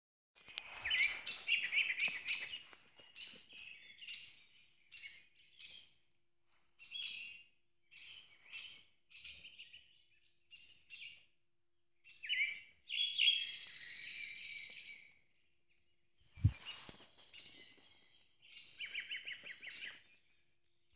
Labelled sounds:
Hairy Woodpecker (Leuconotopicus villosus)
- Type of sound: call
- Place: Parque Regional Municipal (Astillero De San Marcos), San Marcos, Guatemala
- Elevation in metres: 2700
- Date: 2018-04-21 12:00